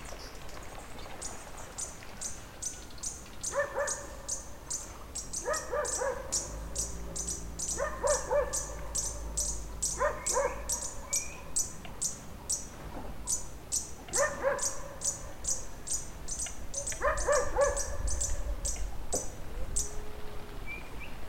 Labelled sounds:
Sparkling Violetear (Colibri coruscans)
- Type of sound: song